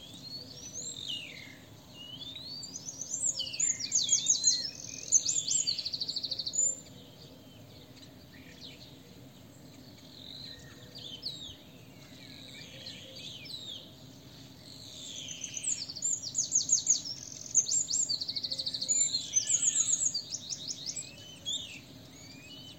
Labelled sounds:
Eurasian Wren (Troglodytes troglodytes)
- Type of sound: song